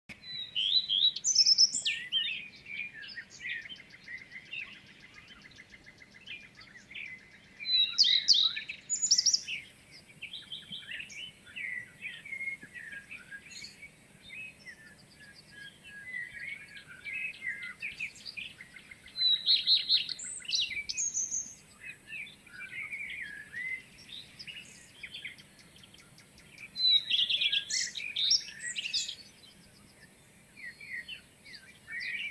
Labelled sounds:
Common Redstart (Phoenicurus phoenicurus)
- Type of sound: song
- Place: Müggelspree-Löcknitzer Wald- und Seengebiet (near Spreenhagen), Brandenburg, Germany
- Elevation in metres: 40
- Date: 2015-04-26 05:00